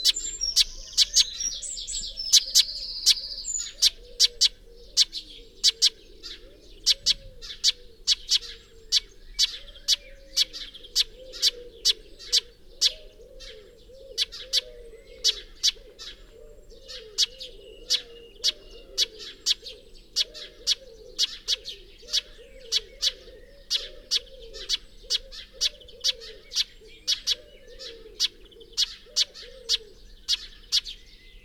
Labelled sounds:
Eurasian Tree Sparrow (Passer montanus)
- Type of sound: call
- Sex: female, male
- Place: Ryedale District (near Helperthorpe), North Yorkshire, England, United Kingdom
- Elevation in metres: 80
- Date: 2013-05-26 05:15
- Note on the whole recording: Tree sparrow pair calls ... not filtered ... parabolic